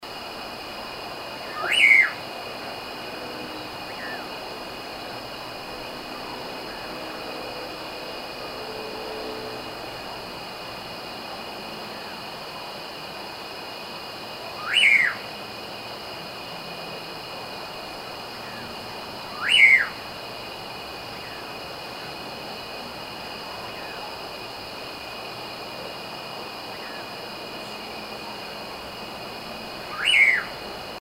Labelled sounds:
Pauraque (Nyctidromus albicollis)
- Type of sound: song
- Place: Orosi, Cartago, Costa Rica
- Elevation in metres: 1100
- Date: 2014-01-07 05:30